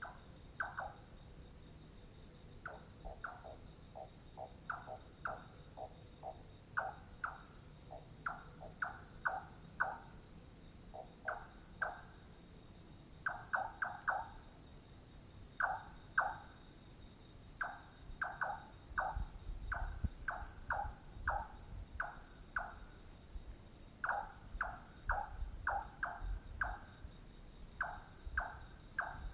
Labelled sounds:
Large-tailed Nightjar (Caprimulgus macrurus)
- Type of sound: call, song
- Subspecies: macrurus
- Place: Bedugul, Tabanan, Bali, Indonesia
- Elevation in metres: 1400
- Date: 2015-09-25 20:30